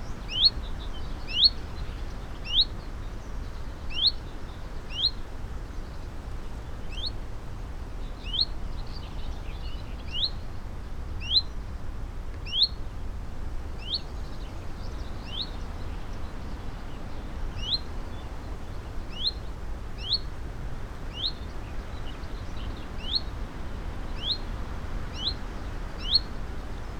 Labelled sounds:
Common Chiffchaff (Phylloscopus collybita)